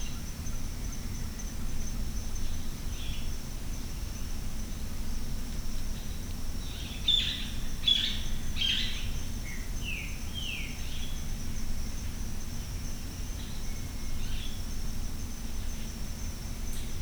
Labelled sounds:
Boat-billed Flycatcher (Megarynchus pitangua)